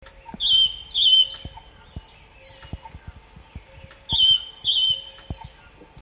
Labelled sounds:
Snowy-cheeked Laughingthrush (Ianthocincla sukatschewi)
- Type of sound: song
- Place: Long Lake (Changhai), Jiuzhaigou National Park, Sichuan, China
- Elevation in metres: 3086
- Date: 2010-05-11 8:15
- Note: Clicking CCTV camera in background